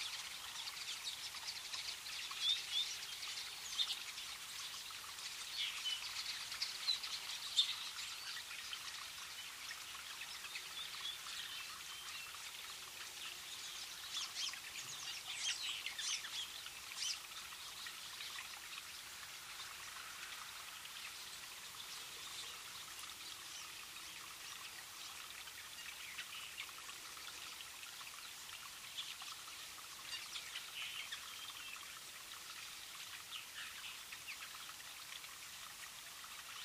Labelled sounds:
Common Linnet (Linaria cannabina)